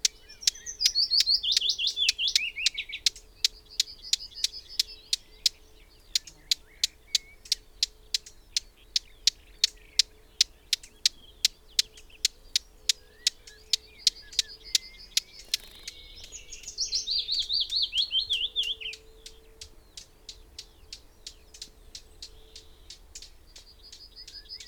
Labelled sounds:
Lesser Whitethroat (Curruca curruca)
- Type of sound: call